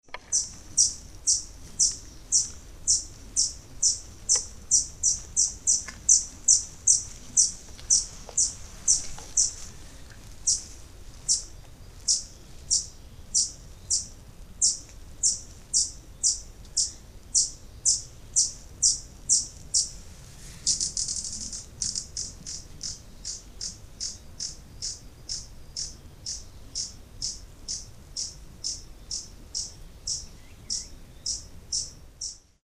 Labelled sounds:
Sparkling Violetear (Colibri coruscans)
- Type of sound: Song
- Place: Machu Picchu, Peru
- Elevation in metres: 2500
- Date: 2011-11-06 10:40